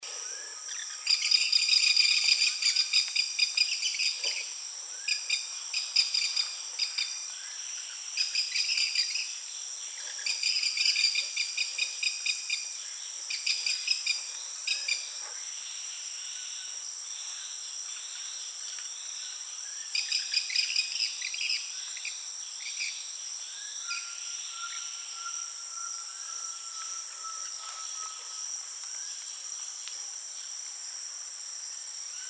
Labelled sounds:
Black-capped Parakeet (Pyrrhura rupicola)
- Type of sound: call
- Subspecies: lowlands
- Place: Portillo, S of Iberia, Madre de Dios, Peru
- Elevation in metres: 300
- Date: 2011-11-16 10:30
- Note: Natural vocalizations from a perched group, unseen while perched 30-35m up in tree with small orange fruits